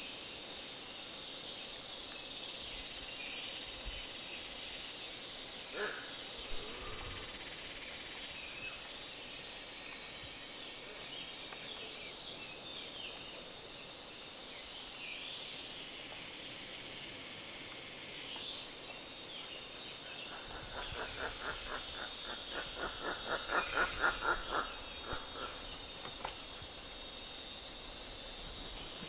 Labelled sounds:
Palm-nut Vulture (Gypohierax angolensis)
- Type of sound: call